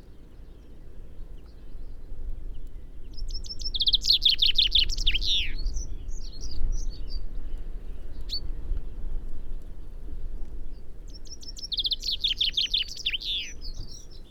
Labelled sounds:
Common Chaffinch (Fringilla coelebs)